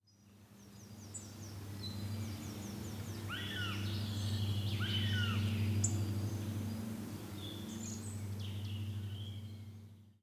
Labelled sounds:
Northern Goshawk (Accipiter gentilis)
- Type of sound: call, wailing call
- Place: Naturpark Stromberg-Heuchelberg, Baden-Württemberg, Germany
- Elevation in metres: 400
- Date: 2020-03-27 15:24
- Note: Unattended recording from frequently used forest track in mixed forest. High-pass filter 75 Hz 48 dB, 400 Hz 6 dB, Volume +7 dB. Equipment: Sony PCM-D100. Extract from XC555698. Not exact location due to conservation. Under the wings of Northern Goshawk - Goshawk calls